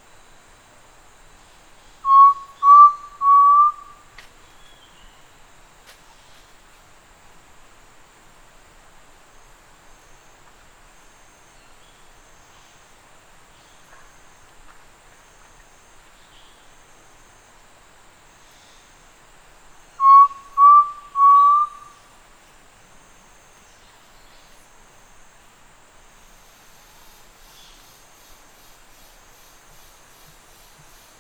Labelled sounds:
Undulated Tinamou (Crypturellus undulatus)
- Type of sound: song